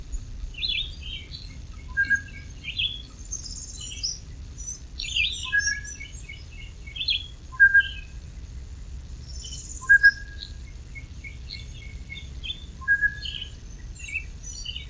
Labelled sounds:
Blue Jay (Cyanocitta cristata)
- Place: Woodbury, Marion County, South Carolina, United States
- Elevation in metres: 10
- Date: 2022-04-20 09:00